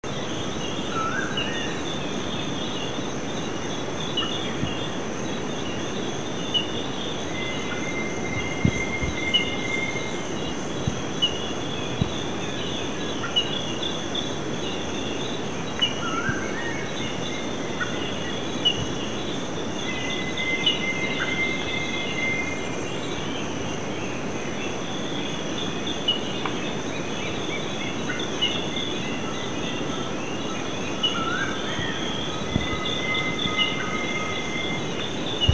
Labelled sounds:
Scaly-breasted Woodpecker (Celeus grammicus)
- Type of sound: song
- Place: Paucarillo, Rio Orosa, Loreto, Peru
- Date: 1996-08-16